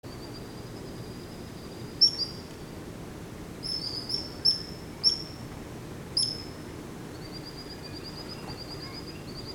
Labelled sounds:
Common Sandpiper (Actitis hypoleucos)
- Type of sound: call
- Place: Kokshamary, Zvenigovsky District, Mari El Republic, Russian Federation
- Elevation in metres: 50
- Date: 2021-05-11 06:00